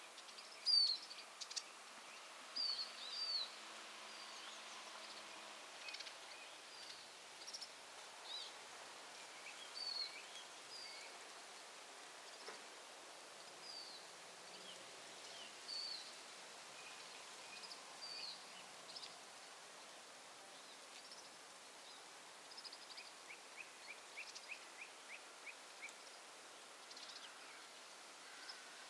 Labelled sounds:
European Serin (Serinus serinus)
- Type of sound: call
- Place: De Zoom - Kalmthoutse Heide (near Essen), Antwerpen, Vlaanderen, Belgium
- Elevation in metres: 20
- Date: 2019-07-13 10:06